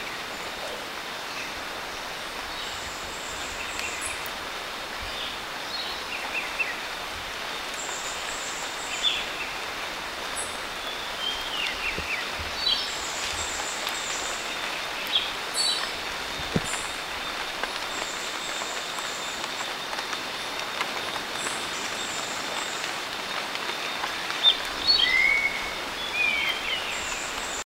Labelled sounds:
Rufous Mourner (Rhytipterna holerythra)
- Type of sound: song